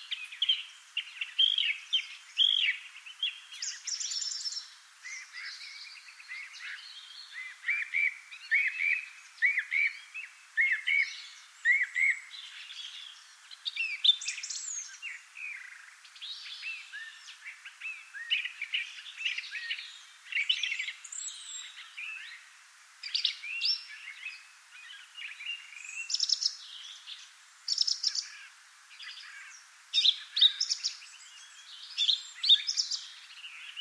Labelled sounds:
Song Thrush (Turdus philomelos)
- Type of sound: song